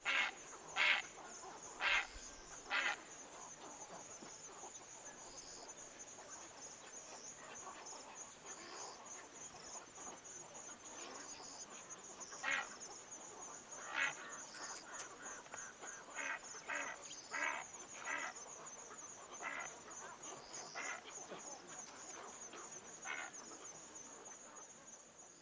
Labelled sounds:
Black-headed Heron (Ardea melanocephala)
- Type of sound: flight call
- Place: Simal, Fatick, Senegal
- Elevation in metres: 5
- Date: 2015-12-31 19:00
- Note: Background noise is from Cattle Egrets at night roost, at dusk